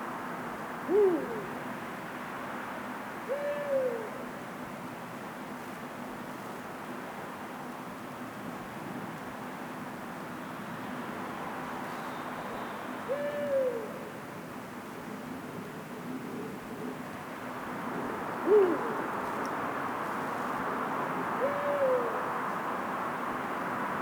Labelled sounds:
Eurasian Eagle-Owl (Bubo bubo)
- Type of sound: song
- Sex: female, male
- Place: Larroque, Tarn, Occitanie, France
- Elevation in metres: 200
- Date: 2017-02-18 20:05
- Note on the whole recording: Male (low pitched) and female (higher pitched) singing. High-pass filtered (200Hz, 6dB)